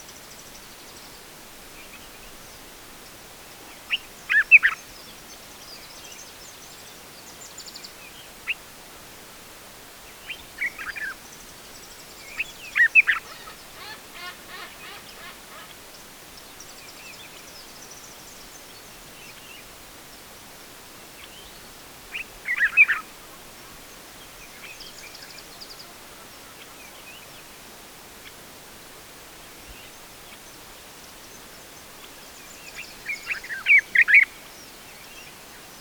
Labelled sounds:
Dark-capped Bulbul (Pycnonotus tricolor)
- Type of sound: song